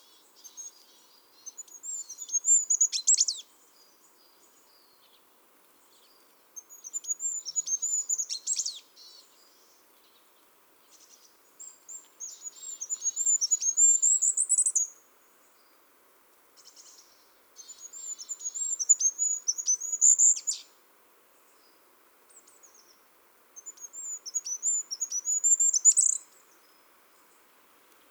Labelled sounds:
Goldcrest (Regulus regulus)
- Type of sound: song